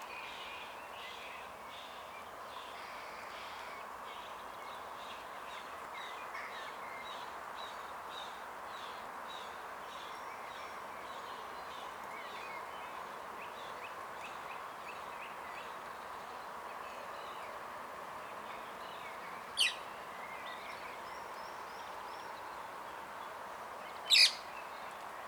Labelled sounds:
Rose-ringed Parakeet (Psittacula krameri)